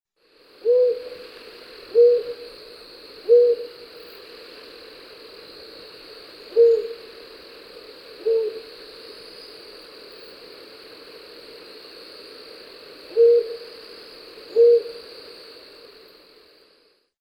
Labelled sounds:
Rufous-banded Owl (Strix albitarsis)
- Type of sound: call
- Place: Napo: 'Cabañas San Isidro', 1-2 km SW Cosanga, Ecuador
- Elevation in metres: 2100